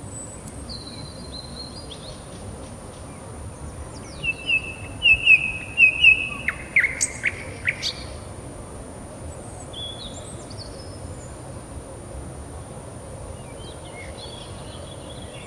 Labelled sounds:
Thrush Nightingale (Luscinia luscinia)
- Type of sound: song